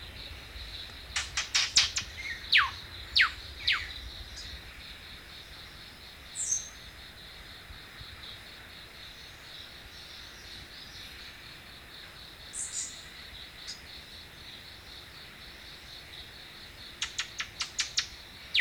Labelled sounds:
Oriole Whistler (Pachycephala orioloides)
- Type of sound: song